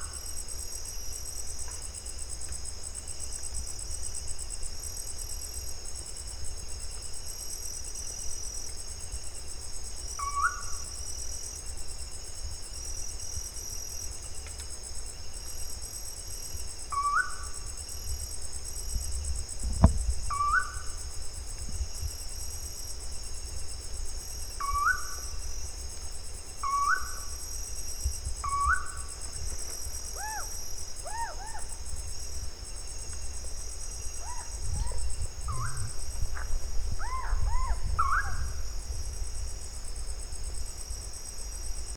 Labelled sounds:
Short-tailed Nighthawk (Lurocalis semitorquatus)
- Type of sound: song